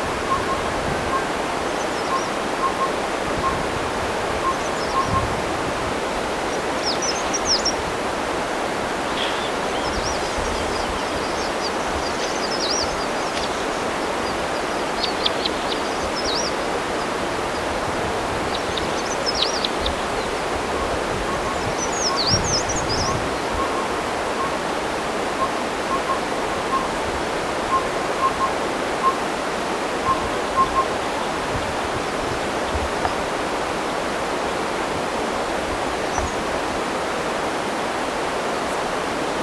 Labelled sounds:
Collared Owlet (Glaucidium brodiei)
- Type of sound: song